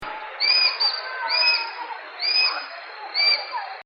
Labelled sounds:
Rufous-breasted Sparrowhawk (Accipiter rufiventris)
- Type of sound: call
- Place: Sabinyo Silverback Lodge, Kinigi, Rwanda
- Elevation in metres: 2550
- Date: 2010-10-29 08:10
- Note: juveniles calling - approximately month since they left the nest. Female still feeding them now and then